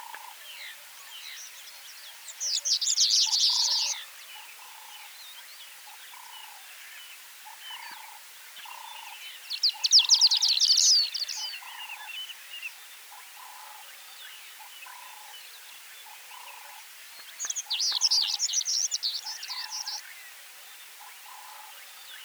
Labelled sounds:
Foxy Lark (Calendulauda alopex)
- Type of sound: high flight display